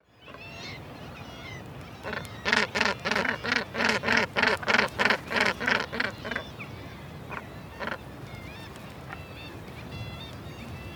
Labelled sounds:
Northern Gannet (Morus bassanus)
- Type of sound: call
- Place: Bempton Cliffs, East Riding of Yorkshire, England, United Kingdom
- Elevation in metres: 90
- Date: 2021-07-16 06:30
- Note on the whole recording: couple of adults loafing on the cliff top; converted from 96kHz wav, otherwise unmodified